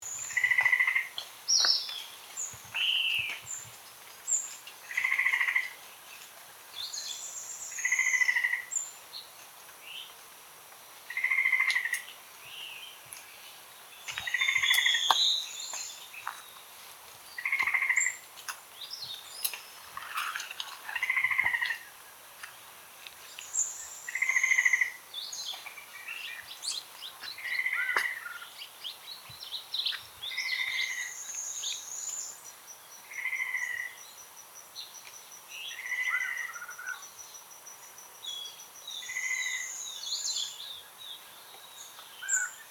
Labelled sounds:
Henna-hooded Foliage-gleaner (Clibanornis erythrocephalus)
- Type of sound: song
- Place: Colibri Trail, Rio Ayampe Reserve, Manabí Province, Ecuador
- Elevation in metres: 30
- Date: 2021-12-29 09:30
- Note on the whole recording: About 20m away in tropical deciduous forest